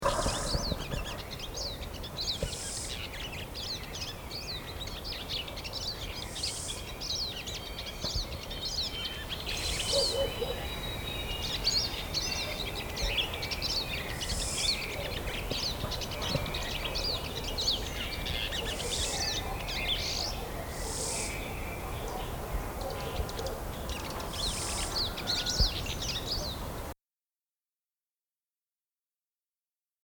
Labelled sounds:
Pine Siskin (Spinus pinus)
- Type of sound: song
- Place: Mex DF entrance Desierto de los Leones, Mexico
- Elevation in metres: 2800
- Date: 2011-06-10